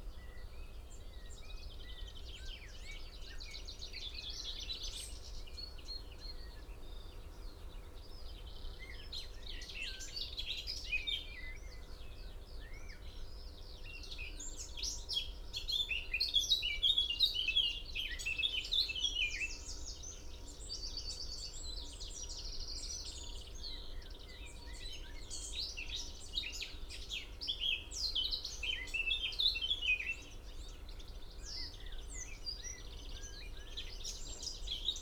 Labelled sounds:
Eurasian Blackcap (Sylvia atricapilla)
- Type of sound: song